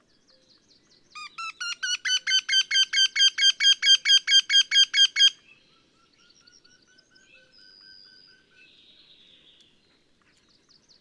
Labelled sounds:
Eurasian Wryneck (Jynx torquilla)
- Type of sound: song
- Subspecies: torquilla
- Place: near Akku, Kazakhstan
- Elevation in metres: 170
- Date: 2011-05-14 05:34